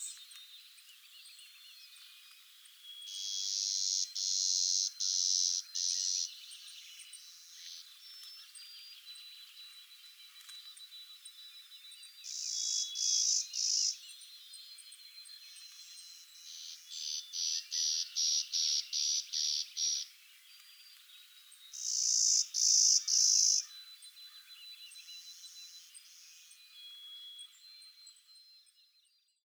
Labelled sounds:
Clay-colored Sparrow (Spizella pallida)
- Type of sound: song